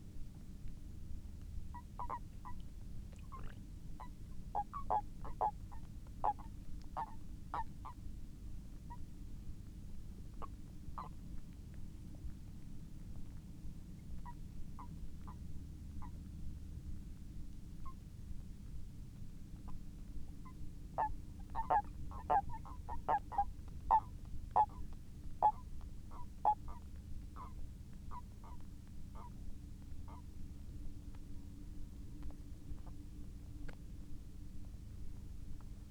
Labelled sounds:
Common Toad (Bufo bufo)
- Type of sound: advertisement call